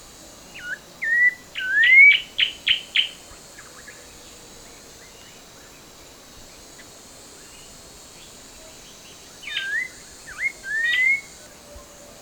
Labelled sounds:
Tanzanian Illadopsis (Illadopsis distans)
- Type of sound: song
- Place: Pugu Hills Nature Forest, Tanzania
- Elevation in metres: 216
- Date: 2021-04-26 08:24